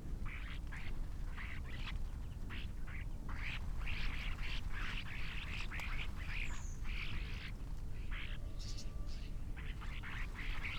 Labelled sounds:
Common Starling (Sturnus vulgaris)